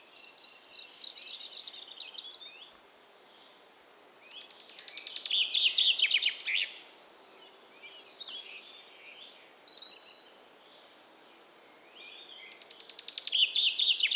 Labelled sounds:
Common Chaffinch (Fringilla coelebs)
- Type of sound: song